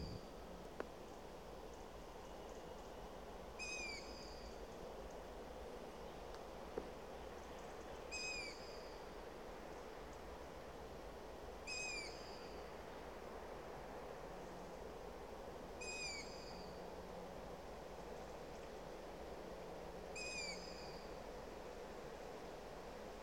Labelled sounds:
Long-eared Owl (Asio otus)
- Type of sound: begging call
- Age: juvenile
- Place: Ireland, Cork, County Cork
- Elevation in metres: 170
- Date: 2020-06-24 22:30
- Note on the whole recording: 2 or 3 fledged young in a forestry plantation ls-100 dodtronic parabola, notch filter